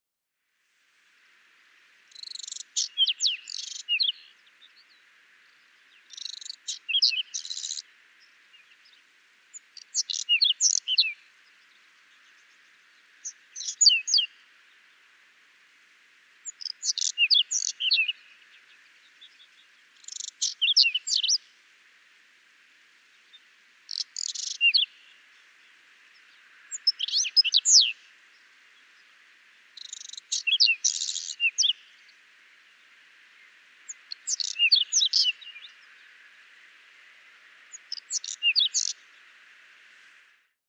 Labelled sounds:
Whinchat (Saxicola rubetra)
- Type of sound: song
- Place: Le Monêtier-les-Bains, Hautes-Alpes, Provence-Alpes-Côte d'Azur, France
- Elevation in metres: 2100
- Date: 2011-05-19